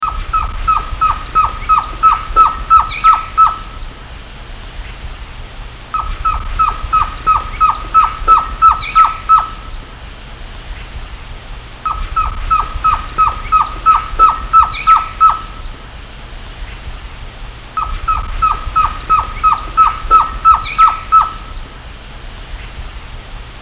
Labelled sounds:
Surucua Trogon (Trogon surrucura)
- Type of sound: song
- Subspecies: aurantius
- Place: Sendero Tres Picos, Parque Nacional do Itatiaia, Itatiaia, Rio de Janeiro, Brazil
- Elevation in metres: 850
- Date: 2001-10-19 09:00